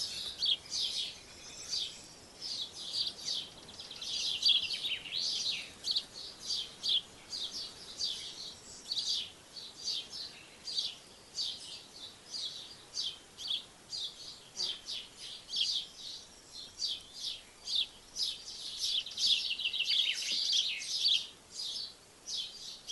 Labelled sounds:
House Sparrow (Passer domesticus)